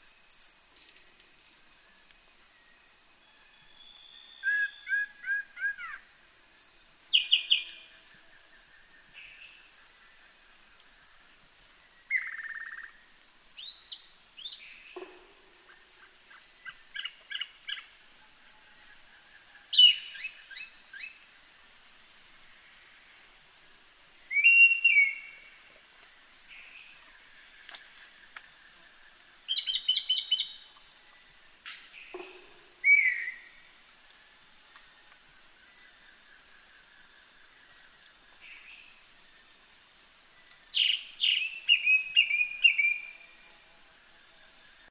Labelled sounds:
Lawrence's Thrush (Turdus lawrencii)
- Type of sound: song